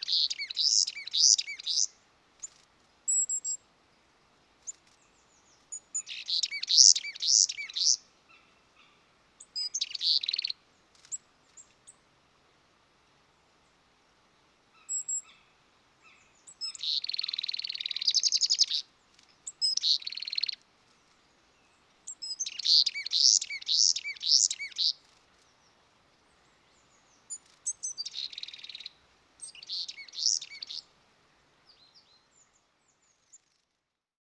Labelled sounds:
Willow Tit (Poecile montanus)
- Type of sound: subsong